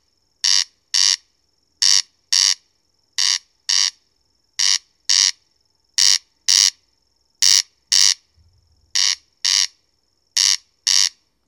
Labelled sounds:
Corn Crake (Crex crex)
- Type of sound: song